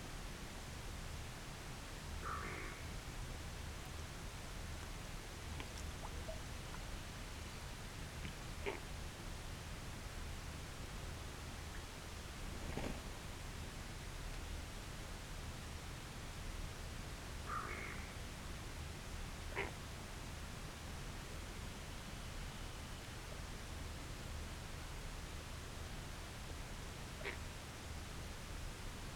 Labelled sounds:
Hoary-headed Grebe (Poliocephalus poliocephalus)
- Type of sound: call